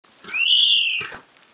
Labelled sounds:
Yellow-bellied Elaenia (Elaenia flavogaster)
- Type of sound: song
- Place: Santa Rita do Novo Destino, Goiás, Chácara Jayrson, Brazil
- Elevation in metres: 500
- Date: 2017-12-26 14:19